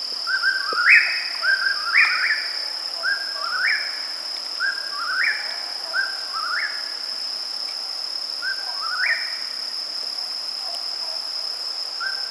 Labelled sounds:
Eastern Whip-poor-will (Antrostomus vociferus)